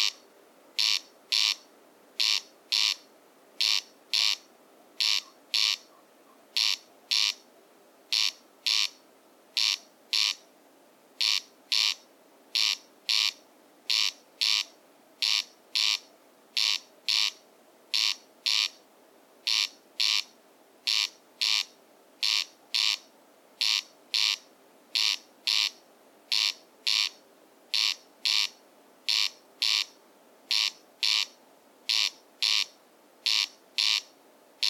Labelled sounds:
Corn Crake (Crex crex)
- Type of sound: song